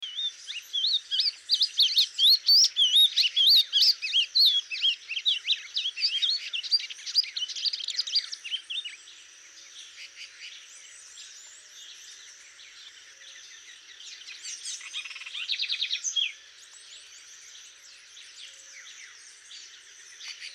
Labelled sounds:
Wing-barred Seedeater (Sporophila americana)
- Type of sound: song
- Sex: male
- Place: fields S of Peperpot plantation, Meerzorg, Commewijne, Suriname
- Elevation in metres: 10
- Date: 2019-08-08 06:28
- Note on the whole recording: Recording overmodulated and for this reason trimmed down in volume somewhat. This is a rare bird in XC collection, and so ID verified again. Description mentions a black-and-white seedeater seen from nearby but mostly (only) head on. White neck collar, white throat and black breast band all point at WBS, however, mention of only a white spot in the wing makes me question whether the bird was a pure WBS, or perhaps a not fully mature male. Perhaps I just did not see the wing well enough, notes do not help on this aspect